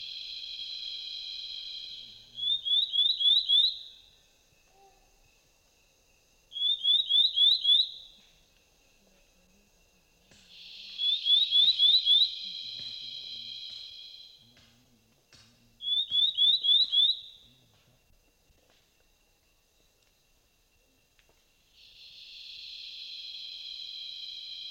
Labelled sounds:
Fraser's Rufous Thrush (Stizorhina fraseri)
- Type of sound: call, song
- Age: adult
- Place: Mbendjele village, Congo (Brazzaville)
- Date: 1994-11-14 12:45
- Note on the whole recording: 1st cut is natural bird singing above me, 2nd cut was a response to playback where bird came in low- but not as close as first cut. Sound description fits Rufous Flycatcher-Thrush Neocossyphus fraseri, but that species split is not accepted in several taxonomies- including here